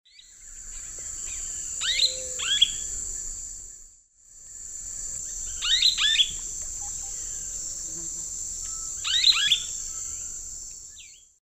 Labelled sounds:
Mottle-backed Elaenia (Elaenia gigas)
- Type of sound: call
- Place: Orellana: river island at Añangu, Ecuador
- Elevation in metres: 220